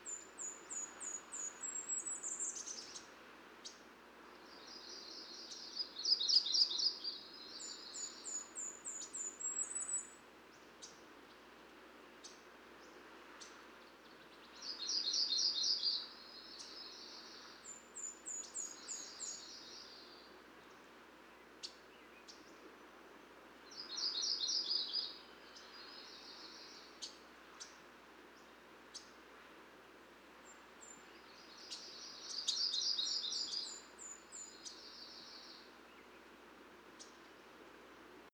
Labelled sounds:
Golden-crowned Kinglet (Regulus satrapa)
- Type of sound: song